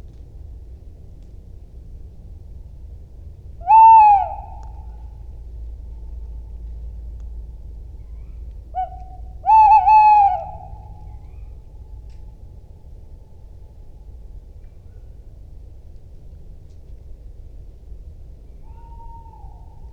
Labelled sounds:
Tawny Owl (Strix aluco)
- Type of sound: song